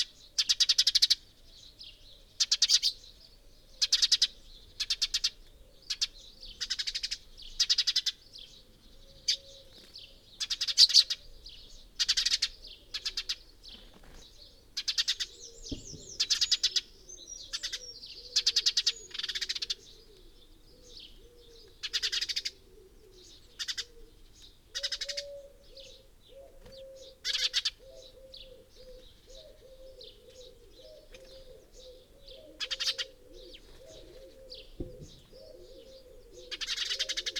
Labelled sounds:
Eurasian Tree Sparrow (Passer montanus)
- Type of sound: call